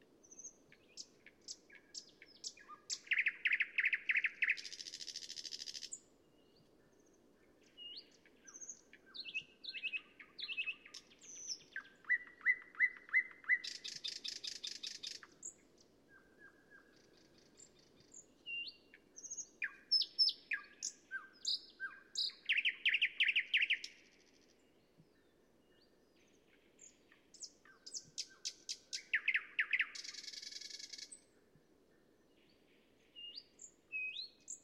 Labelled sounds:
Thrush Nightingale (Luscinia luscinia)
- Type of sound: Song